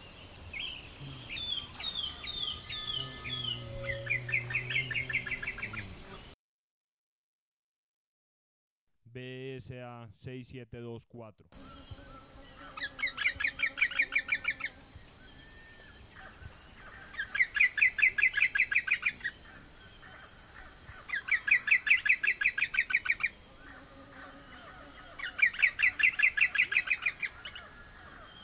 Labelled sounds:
Dusky Antbird (Cercomacroides tyrannina)